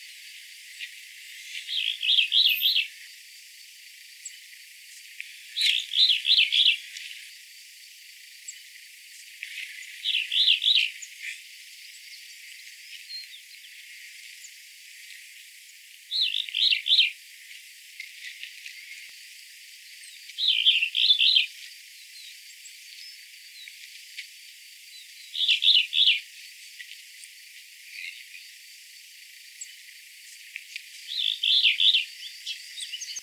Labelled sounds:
Abyssinian Wheatear (Oenanthe lugubris)
- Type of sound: song